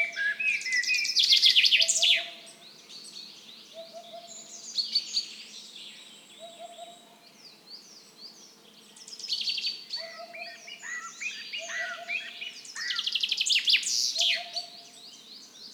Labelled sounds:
Eurasian Hoopoe (Upupa epops)